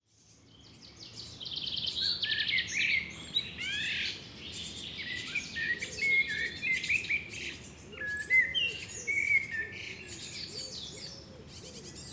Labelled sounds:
Common Blackbird (Turdus merula)
- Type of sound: song
- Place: Naturpark Stromberg-Heuchelberg, Baden-Württemberg, Germany
- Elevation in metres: 400
- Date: 2020-05-30 19:29
- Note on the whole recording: Unattended recording from frequently used forest track in mixed forest. Equipment: Sony PCM-D100. Not exact location. Extract of XC686415